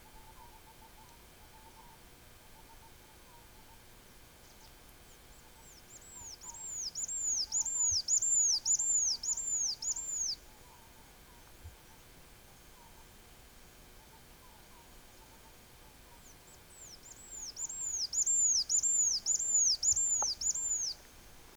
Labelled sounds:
Indochinese Bush Lark (Mirafra erythrocephala)
- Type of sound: song